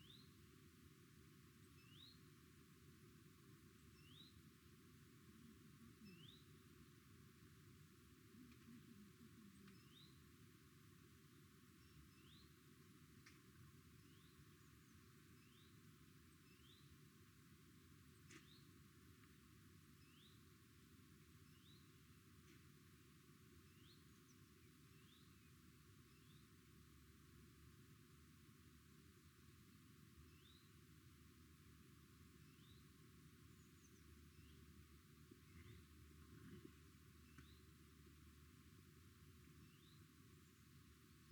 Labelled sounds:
Common Chaffinch (Fringilla coelebs)